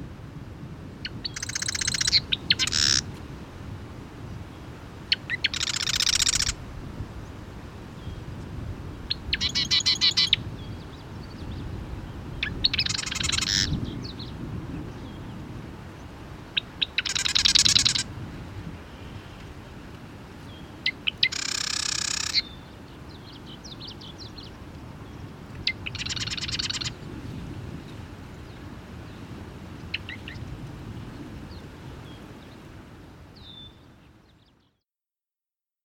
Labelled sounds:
Marsh Wren (Cistothorus palustris)
- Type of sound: song